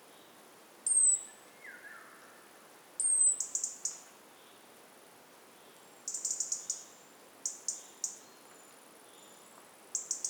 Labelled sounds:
European Robin (Erithacus rubecula)
- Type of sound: alarm call